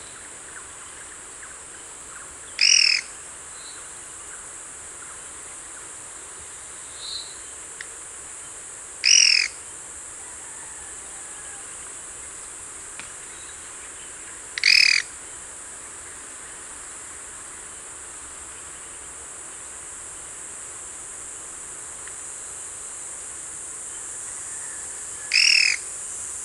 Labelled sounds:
Pale-eyed Pygmy Tyrant (Atalotriccus pilaris)
- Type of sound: call